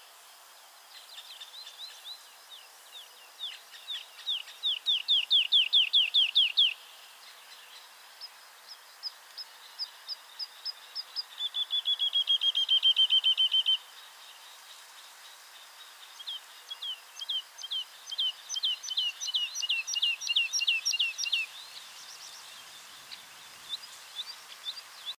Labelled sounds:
Woodlark (Lullula arborea)
- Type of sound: song